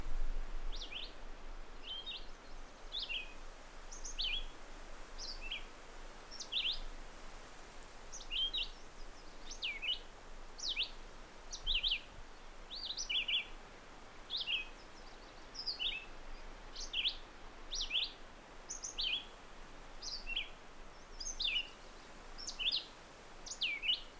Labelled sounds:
Philadelphia Vireo (Vireo philadelphicus)
- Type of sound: song
- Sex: male
- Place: Waterton Lakes National Park, Alberta, Canada
- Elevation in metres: 1300
- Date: 2016-07-05 09:00
- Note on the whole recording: This was previously an unidentified VIREO. Discussions with others has narrowed the vocalization down to either Red-eyed Vireo or Philadelphia Vireo. Visual markers indicate that this was a Philadelphia Vireo. Visual description below: Two of us observed it. It had yellow underparts but there could have been some amount of yellow light reflected from the aspen leaves, so I am a bit cautious about that conclusion. However, it had a distinct eyebrow but not a red eye. Philadelphia Vireo would be well out of its known range here, but not habitat. It is not unheard of to have "boreal" breeding species along the front of the Rocky Mtns and well to the south. Aspen leaves rustling in the wind. Some highway traffic